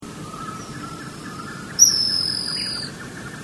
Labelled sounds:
Plain Inezia (Inezia inornata)
- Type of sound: call
- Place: Botanical garden of Santa Cruz, Santa Cruz, Bolivia
- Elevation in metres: 350
- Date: 1999-08-17 6:36